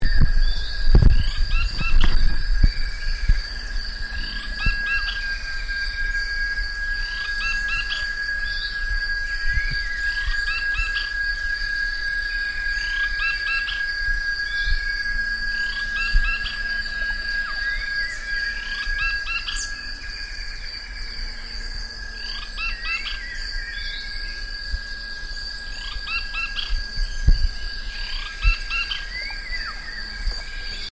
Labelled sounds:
Chestnut-throated Spinetail (Synallaxis cherriei)
- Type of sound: song
- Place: Quebrada Mishquiyacu, Moyobamba, San Martin, Peru
- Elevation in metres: 950
- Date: 2008-09-03 06:00